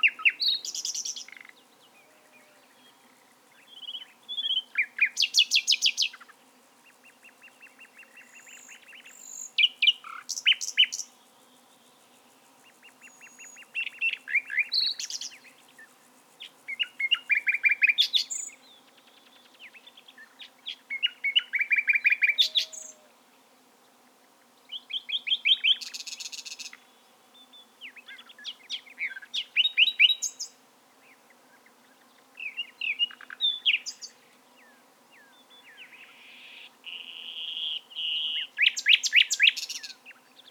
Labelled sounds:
Common Nightingale (Luscinia megarhynchos)
- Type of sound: song